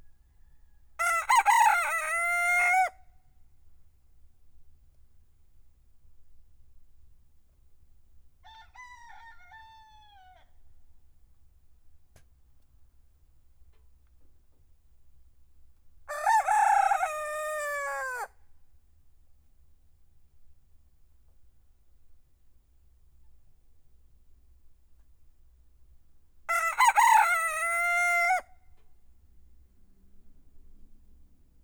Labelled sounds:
Red Junglefowl (Gallus gallus)
- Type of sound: song